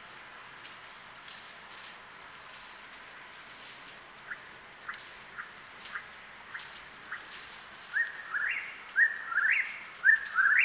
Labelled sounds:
Eastern Whip-poor-will (Antrostomus vociferus)